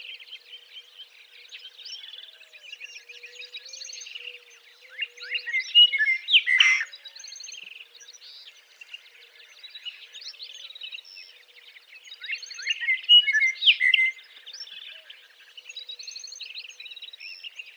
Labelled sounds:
Scott's Oriole (Icterus parisorum)
- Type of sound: dawn song